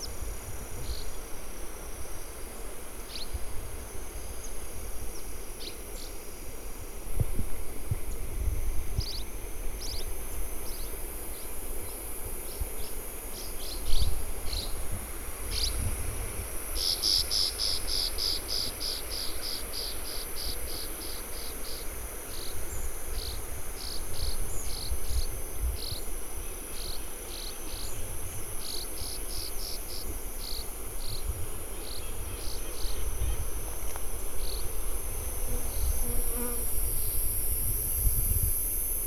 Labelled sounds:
Southern Rough-winged Swallow (Stelgidopteryx ruficollis)
- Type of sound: song